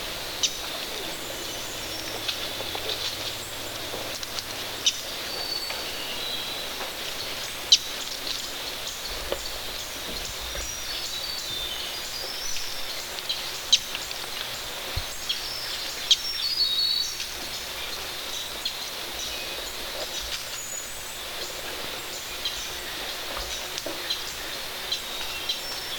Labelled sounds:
Wilson's Warbler (Cardellina pusilla)
- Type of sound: call
- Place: Bajo Gloria, Genesis II Natural Area, Costa Rica
- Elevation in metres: 2300
- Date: 1992-03-23